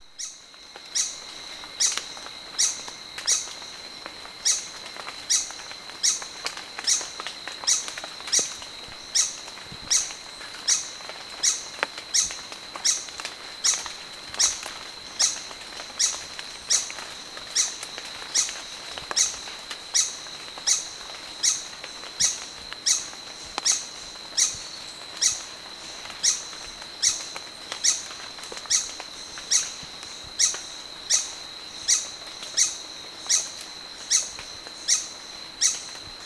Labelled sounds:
Green Hermit (Phaethornis guy)
- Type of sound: song
- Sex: male
- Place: Suaita, Santander, Colombia
- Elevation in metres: 1600
- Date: 2014-07-02 10:48
- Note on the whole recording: Un individuo perchado, no visto, en ramas bajas en sotobosque. Periferia de Lek, con otros 9 individuos. Catalog number Suaita1792